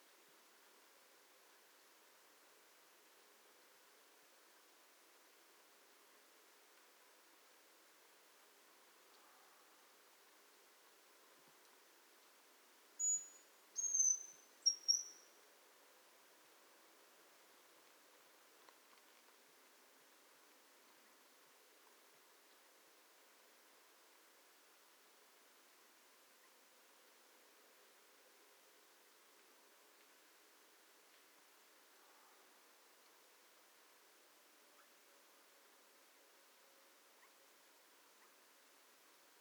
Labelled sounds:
Hazel Grouse (Tetrastes bonasia)